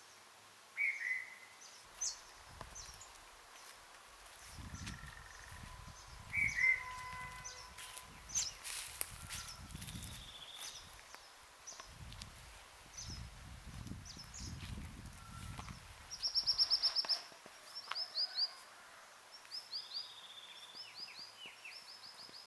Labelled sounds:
Streak-breasted Scimitar Babbler (Pomatorhinus ruficollis)
- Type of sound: call